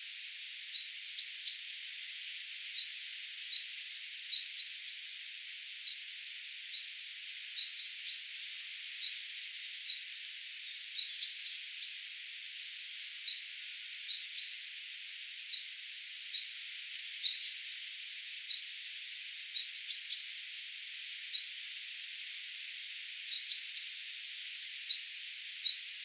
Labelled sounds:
Common Chaffinch (Fringilla coelebs)